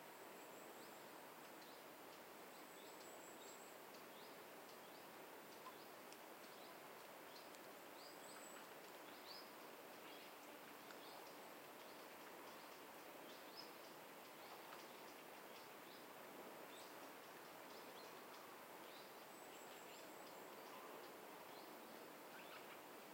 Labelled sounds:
Fieldfare (Turdus pilaris)